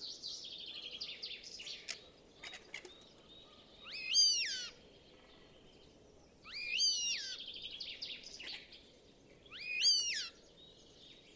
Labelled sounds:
Common Starling (Sturnus vulgaris)
- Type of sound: song